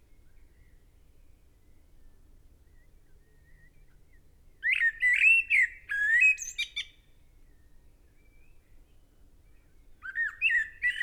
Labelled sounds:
Common Blackbird (Turdus merula)
- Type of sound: song